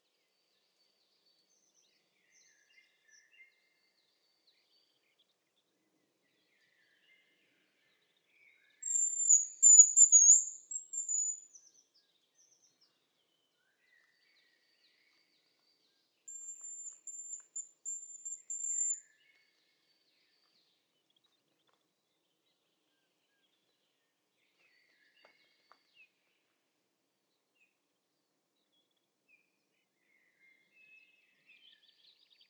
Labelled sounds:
Hazel Grouse (Tetrastes bonasia)
- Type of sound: song